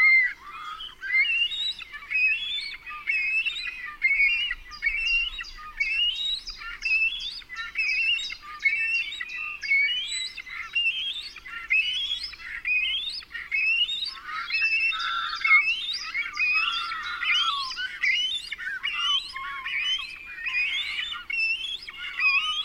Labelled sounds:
Great Cormorant (Phalacrocorax carbo)
- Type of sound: call
- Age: nestling
- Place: Broek De Naeyer (near Willebroek), Antwerpen, Vlaanderen, Belgium
- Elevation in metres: 0
- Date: 2021-04-28 09:00